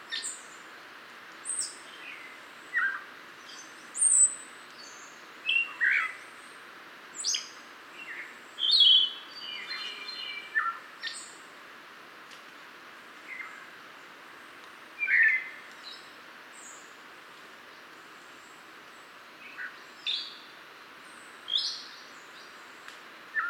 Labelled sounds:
Amami Thrush (Zoothera major)
- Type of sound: song